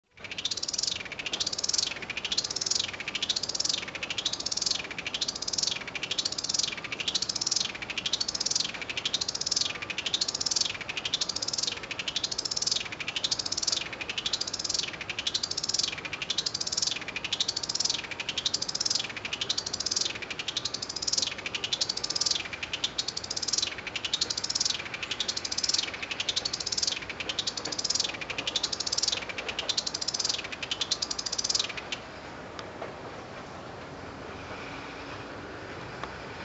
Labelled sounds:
Apolinar's Wren (Cistothorus apolinari)
- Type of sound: song
- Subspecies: apolinari
- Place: Humedal de la Florida, Bogotá, Cundinamarca, Colombia
- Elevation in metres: 2500
- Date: 2015-11-26 07:00